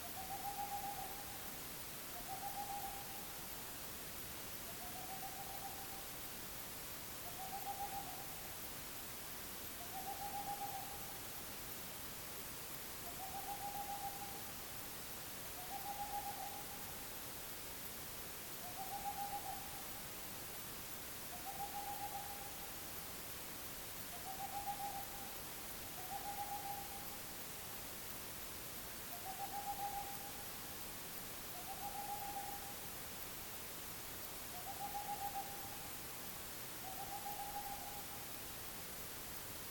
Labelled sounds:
Boreal Owl (Aegolius funereus)
- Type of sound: song